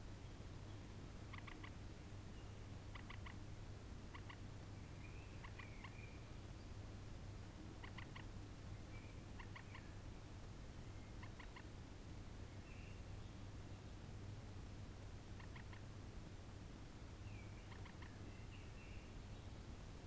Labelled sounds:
Common Moorhen (Gallinula chloropus)
- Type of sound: nocturnal flight call
- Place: Leno, Provincia di Brescia, Lombardia, Italy
- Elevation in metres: 70
- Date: 2021-03-27 01:30